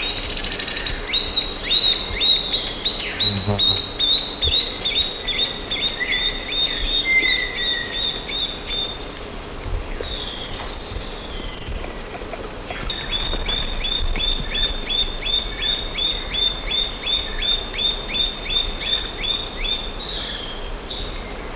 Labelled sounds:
Pied Puffbird (Notharchus tectus)
- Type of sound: song